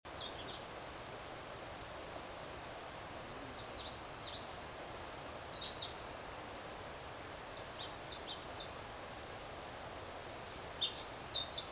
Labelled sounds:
Alström's Warbler (Phylloscopus soror)
- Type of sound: song
- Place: Tang Jia He Nature Reserve, Sichuan. Near entrance, China
- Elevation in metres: 1300
- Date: 2016-05-31 07:00